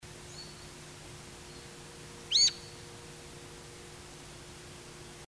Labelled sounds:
Chiguanco Thrush (Turdus chiguanco)
- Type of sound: call
- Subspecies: anthracinus
- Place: Salta: Finca El Candado, Argentina
- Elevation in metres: 2920
- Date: 2009-03-27 07:25
- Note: Not seen. Tape ref. A 587